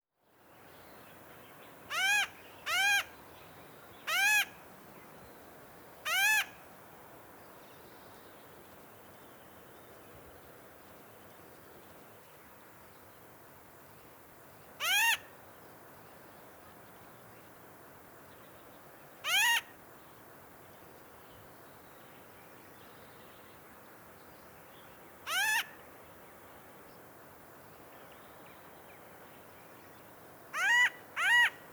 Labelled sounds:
Acorn Woodpecker (Melanerpes formicivorus)
- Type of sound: call
- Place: Nate Harrison Grade, Palomar Mnt, San Diego County, California, United States
- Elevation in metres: 750
- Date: 2023-06-16 07:42